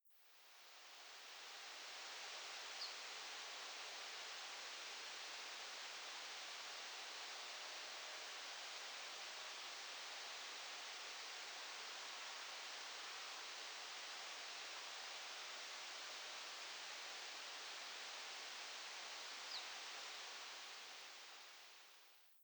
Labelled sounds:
Ortolan Bunting (Emberiza hortulana)
- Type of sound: flight call, nocturnal flight call
- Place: Arnhem, Arnhem, Gelderland, Netherlands
- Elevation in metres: 10
- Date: 2017-08-22 02:57